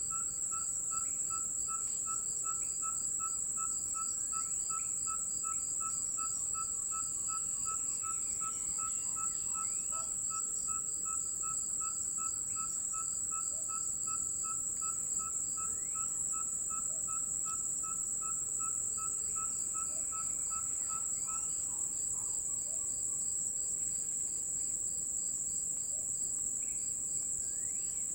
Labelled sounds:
Colima Pygmy Owl (Glaucidium palmarum)
- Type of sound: song
- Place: La Bajada, San Blas, Mexico
- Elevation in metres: 327
- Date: 2010-05-18 18:03